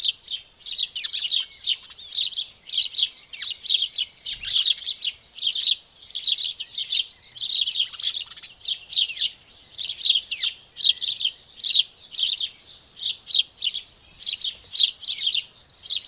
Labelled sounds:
House Sparrow (Passer domesticus)